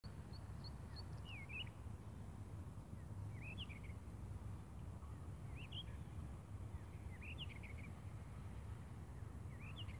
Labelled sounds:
Cape Robin-Chat (Cossypha caffra)
- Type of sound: song
- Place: Cavalli Wine and Stud Farm, Western Cape, South Africa
- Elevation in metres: 130
- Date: 2016-01-27 09:00